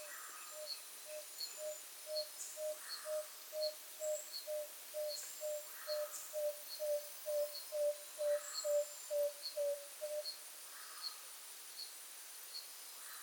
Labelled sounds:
Tawny-bellied Screech Owl (Megascops watsonii)
- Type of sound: song